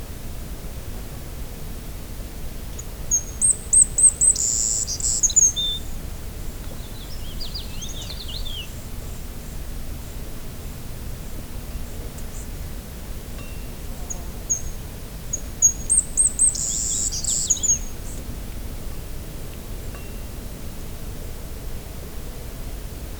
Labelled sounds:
Savannah Sparrow (Passerculus sandwichensis)
- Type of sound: alarm call, call
- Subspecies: atratus
- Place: Topolobampo, Ahome, Sinaloa, Mexico
- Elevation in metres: 40
- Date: 2020-06-16 07:00